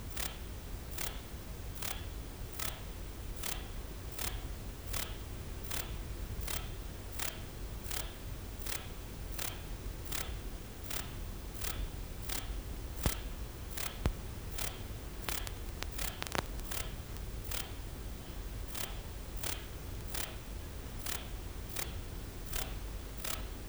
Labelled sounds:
Werner's Bush-cricket (Rhacocleis werneri)
- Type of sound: calling song